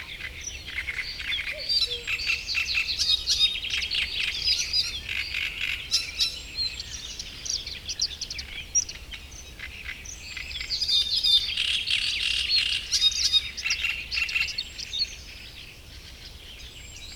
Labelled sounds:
Great Reed Warbler (Acrocephalus arundinaceus)
- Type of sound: song